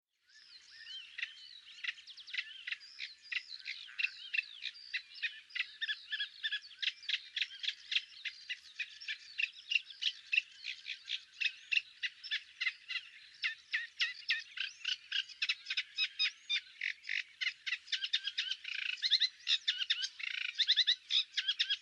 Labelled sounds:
Eurasian Reed Warbler (Acrocephalus scirpaceus)